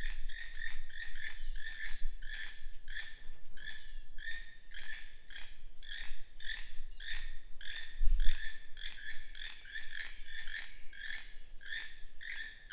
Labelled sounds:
Keel-billed Toucan (Ramphastos sulfuratus)
- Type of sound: song